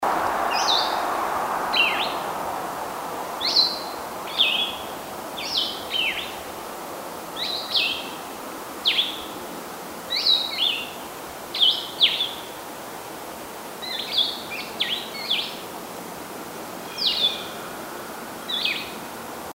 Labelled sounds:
Blue-headed Vireo (Vireo solitarius)
- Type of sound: song
- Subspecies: alticola
- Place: Foothills Parkway, Walland, Tennessee, United States
- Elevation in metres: 1000
- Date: 2011-10-05